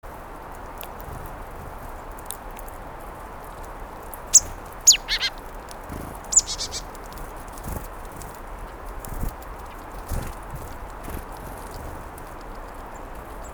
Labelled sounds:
Marsh Tit (Poecile palustris)
- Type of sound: call
- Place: Cheboksary, gorod Cheboksary, Chuvashia, Russian Federation
- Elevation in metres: 150
- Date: 2014-01-10 13:30